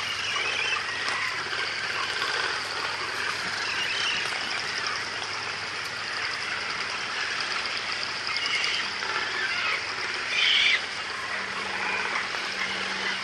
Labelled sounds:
Magnificent Frigatebird (Fregata magnificens)